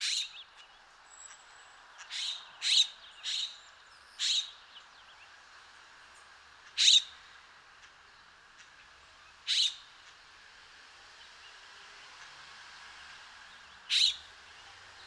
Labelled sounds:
Woodhouse's Scrub Jay (Aphelocoma woodhouseii)
- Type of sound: call
- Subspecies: sumichrasti
- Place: Lomas de Bezares Miguel Hidalgo Mexico city, Mexico
- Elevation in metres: 2500
- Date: 2021-01-26 09:30